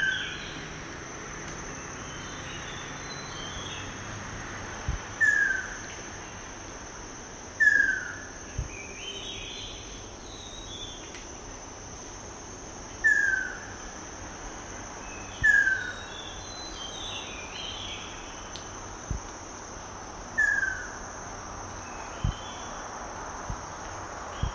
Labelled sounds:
Ruddy Kingfisher (Halcyon coromanda)
- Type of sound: song